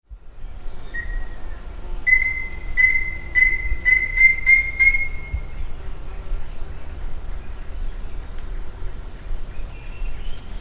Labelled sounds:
Chestnut-naped Antpitta (Grallaria nuchalis)
- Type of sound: song
- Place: R. N. Rio Blanco, Caldas, Colombia
- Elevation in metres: 2600
- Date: 2010-01-31 6:50